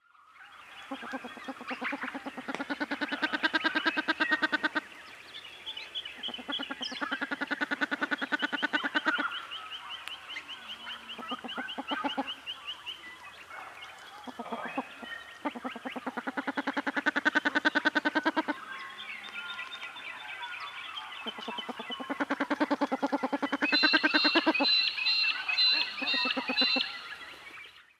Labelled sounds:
Maned Duck (Chenonetta jubata)
- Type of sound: call
- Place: Capertee National Park, NSW, Australia
- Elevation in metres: 440
- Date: 2015-08-21 09:00